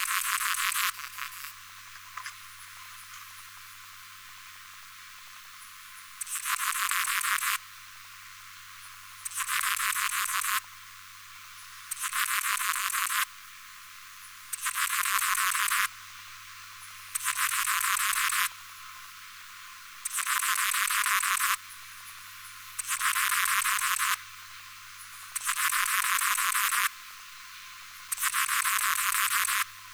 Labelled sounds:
Pygmy Saddle Bush-cricket (Ephippiger ruffoi)
- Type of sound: calling song